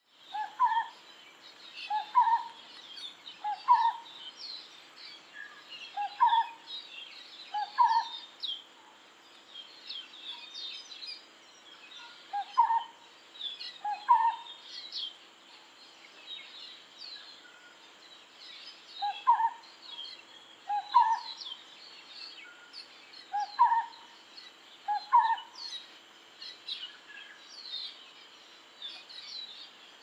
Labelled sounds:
Lineated Barbet (Psilopogon lineatus)
- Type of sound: song
- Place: Singapore Botanic Gardens, Singapore
- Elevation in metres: 20
- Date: 2023-01-05 11:45